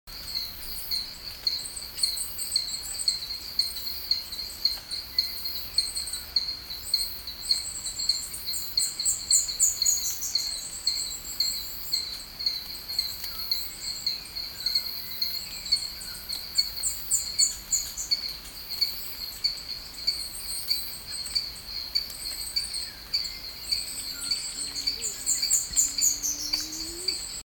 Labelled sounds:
Wedge-tailed Jery (Hartertula flavoviridis)
- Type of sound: call, song
- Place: Vohiparara Section, Ranomafana National Park, Madagascar
- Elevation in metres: 1100
- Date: 2021-01-14 6:20